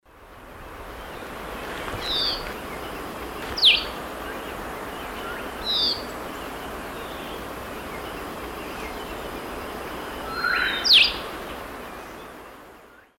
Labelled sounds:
Chivi Vireo (Vireo chivi)
- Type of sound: call, song
- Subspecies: griseobarbatus
- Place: Loja: Macará-Zapotillo road, Ecuador
- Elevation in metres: 400